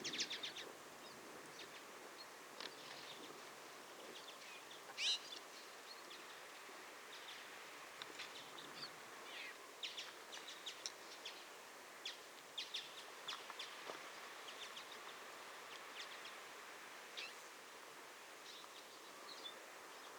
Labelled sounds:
Twite (Linaria flavirostris)
- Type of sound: call
- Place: Chandmani, Khovd, Mongolia
- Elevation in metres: 3000
- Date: 2022-08-30 14:00